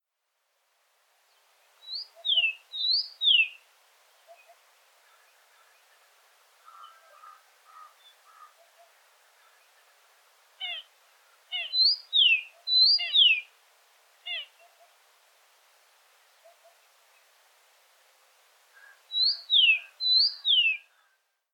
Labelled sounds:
Kalahari Scrub Robin (Cercotrichas paena)
- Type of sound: call
- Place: City of Matlosana, Southern DC, North West, South Africa
- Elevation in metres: 1400
- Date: 2020-06-20 07:30